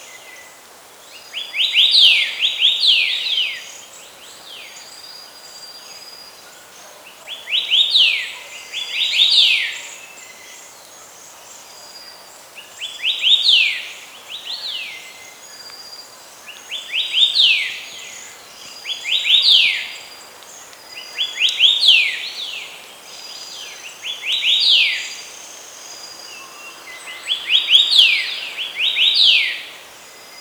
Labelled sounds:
White-eared Sibia (Heterophasia auricularis)
- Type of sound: call, song
- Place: Taiwan, Nantou County, Taiwan Province
- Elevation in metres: 1200
- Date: 1983-03-31 09:30